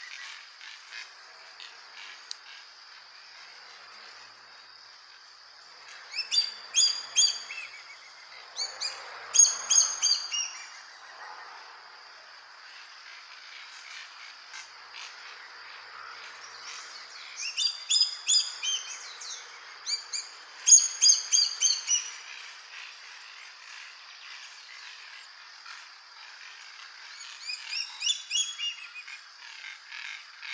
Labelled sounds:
Common Black Hawk (Buteogallus anthracinus)
- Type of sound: song